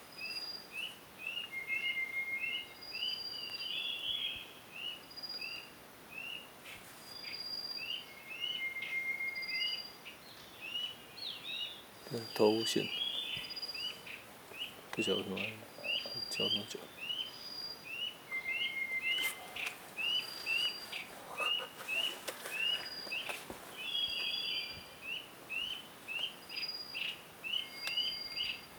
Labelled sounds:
Dusky Fulvetta (Schoeniparus brunneus)
- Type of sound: call
- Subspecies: brunneus
- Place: Taiwan, Nantou County, Taiwan Province
- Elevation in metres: 1300
- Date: 2020-01-03 08:25
- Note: An interesting call (around 3kHz) that sounds like the first half of its usual alarm call